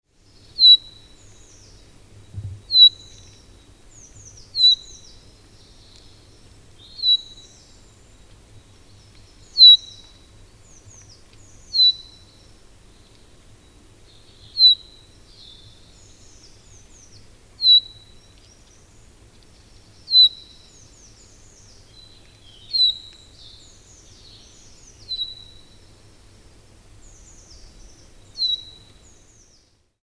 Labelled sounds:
Common Chaffinch (Fringilla coelebs)
- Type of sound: call
- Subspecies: coelebs
- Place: Juanar, Sierra de las Nieves (near Ojén), Málaga, Andalusia, Spain
- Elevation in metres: 850
- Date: 2006-04-23 13:00